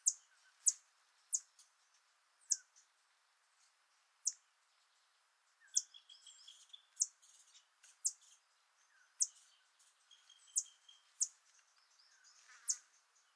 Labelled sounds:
Empress Brilliant (Heliodoxa imperatrix)
- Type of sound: call
- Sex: male
- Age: adult
- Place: Mindo, Cantón San Miguel de Los Bancos, Pichincha, Ecuador
- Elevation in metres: 1500
- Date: 2023-10-03 09:00